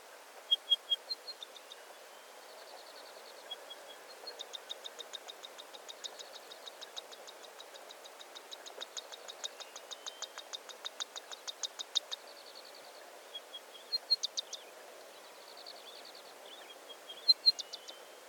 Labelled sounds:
Cloud Cisticola (Cisticola textrix)
- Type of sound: flight call
- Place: Inxuba Yethemba Local Municipality (near Mount Zebra National Park), Stormberg District, Eastern Cape, South Africa
- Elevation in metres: 1300
- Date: 2021-01-30 15:00